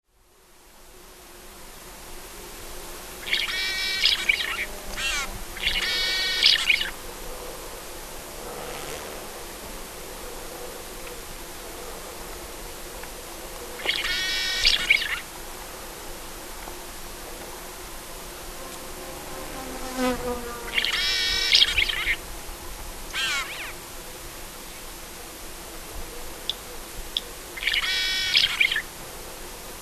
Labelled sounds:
Mourning Sierra Finch (Rhopospina fruticeti)
- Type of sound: song
- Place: EL Estero del Plomo, Chile
- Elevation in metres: 1950
- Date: 2007-10-07 09:00
- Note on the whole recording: Bird not seen but matches my own rec with sighting